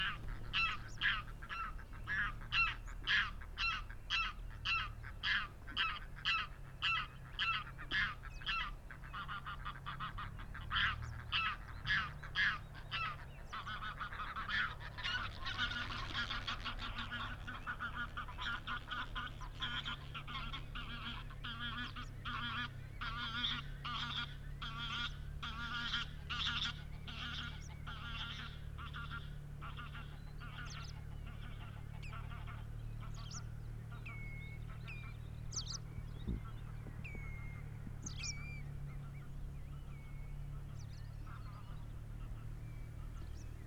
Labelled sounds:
Greylag Goose (Anser anser)
- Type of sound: flight call
- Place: Dervaig, Argyll and Bute, United Kingdom
- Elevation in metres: 0
- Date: 2015-05-16 20:34
- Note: Greylag goose flight calls ... not filtered ... parabolic ... birds flying out